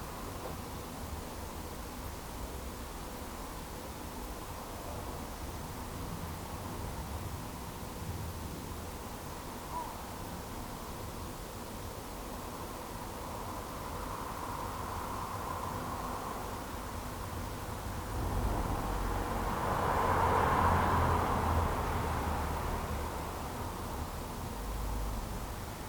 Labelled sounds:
Eurasian Bittern (Botaurus stellaris)
- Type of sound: nocturnal flight call